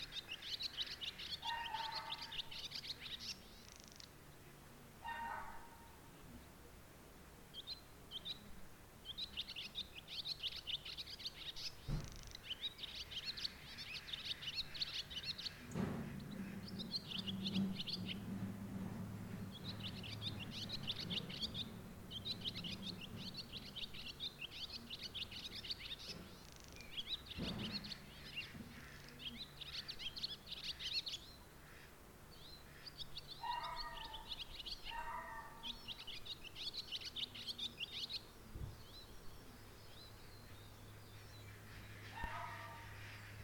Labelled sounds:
Barn Swallow (Hirundo rustica)
- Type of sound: call, song
- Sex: male
- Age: adult
- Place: Rùm, Highland Council, Scotland, United Kingdom
- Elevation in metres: 10
- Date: 2021-07-18 10:19